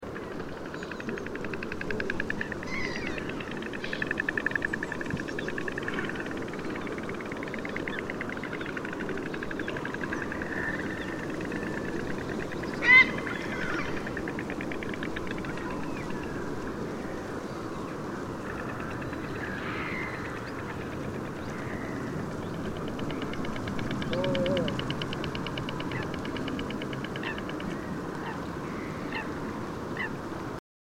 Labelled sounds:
White Stork (Ciconia ciconia)
- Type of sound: alarm call, call, duet
- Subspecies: ciconia
- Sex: female, male
- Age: adult, nestling
- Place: Novovolodymyrivka, Yelanets'kyi district, Mykolaivs'ka oblast, Ukraine
- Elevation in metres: 80
- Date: 2023-05-12 11:30
- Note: Аудио про Аистов